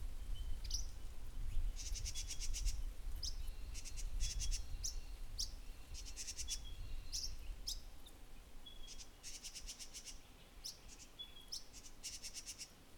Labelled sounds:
Rockwarbler (Origma solitaria)
- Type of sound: call